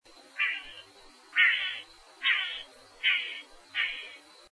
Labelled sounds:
Solitary Cacique (Cacicus solitarius)
- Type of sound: call
- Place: Felipe Yofre, Mercedes, Corrientes, Argentina
- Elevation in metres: 70
- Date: 1998-05-13 18:30
- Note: Calls of one of a trio of Solitary Caciques roosting at dusk in bamboo